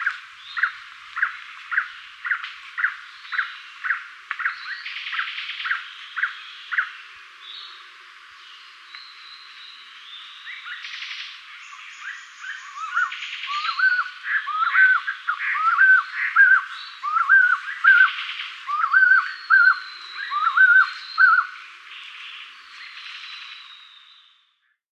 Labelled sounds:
Collared Puffbird (Bucco capensis)
- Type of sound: song